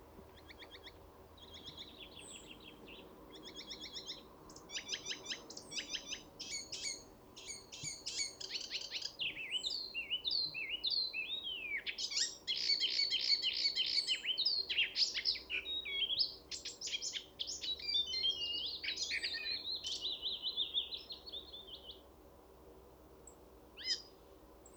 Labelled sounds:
Icterine Warbler (Hippolais icterina)
- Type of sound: song